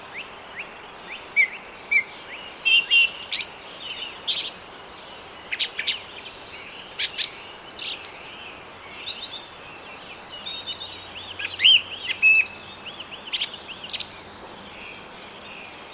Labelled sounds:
Song Thrush (Turdus philomelos)
- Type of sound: song